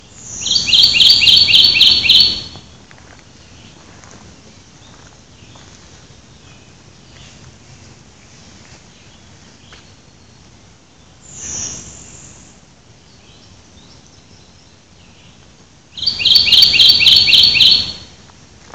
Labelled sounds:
Kentucky Warbler (Geothlypis formosa)
- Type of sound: song
- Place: Northbridge, Worcester County, Massachusetts, United States
- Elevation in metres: 70
- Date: 2014-05-24 09:30